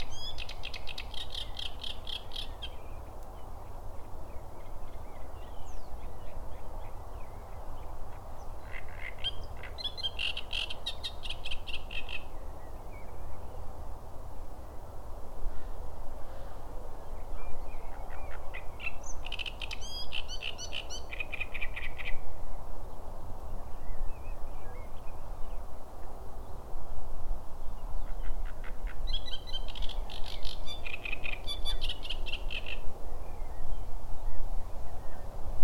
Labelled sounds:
Great Reed Warbler (Acrocephalus arundinaceus)
- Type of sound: song